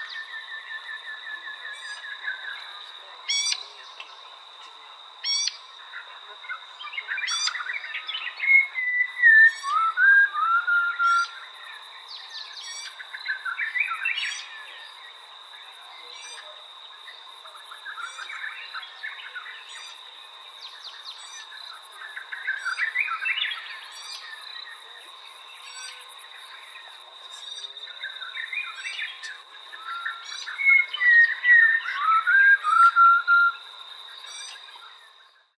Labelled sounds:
Blue-shouldered Robin-Chat (Cossypha cyanocampter)
- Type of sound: song